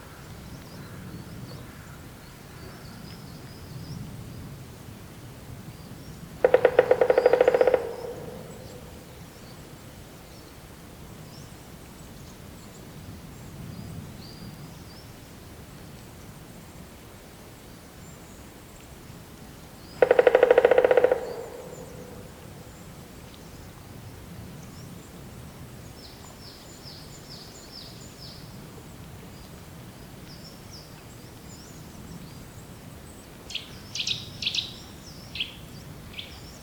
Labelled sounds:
Black Woodpecker (Dryocopus martius)